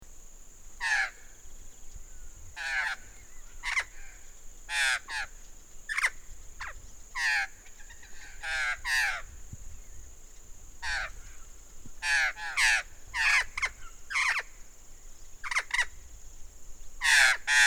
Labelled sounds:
Australian Magpie (Gymnorhina tibicen)
- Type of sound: alarm call, call
- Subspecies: dorsalis
- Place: Crowea, Shire of Manjimup, Western Australia, Australia
- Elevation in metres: 170
- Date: 2017-04-15 16:00
- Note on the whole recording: Alarm-type call given by c. 10 birds surrounding an intruder (the recordist)